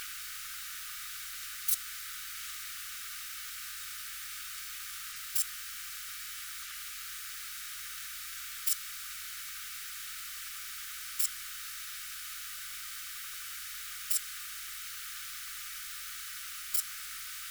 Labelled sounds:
Maquis Bush-cricket (Rhacocleis silvestrii)
- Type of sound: calling song
- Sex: male
- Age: adult
- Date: 2005-09-19 23:00
- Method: studio recording
- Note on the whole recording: original filename: PTSI0506.wav, in großem Käfig 20x30x20 cm; Text s. Protokoll, 1 kHz Hochpass